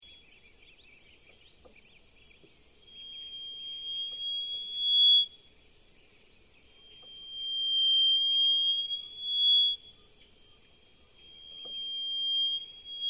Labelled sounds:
Black-and-gold Cotinga (Lipaugus ater)
- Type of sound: song
- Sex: male
- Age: adult
- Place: Pico Caledônia, RJ, Brazil
- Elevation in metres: 1900
- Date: 2020-09-11 13:20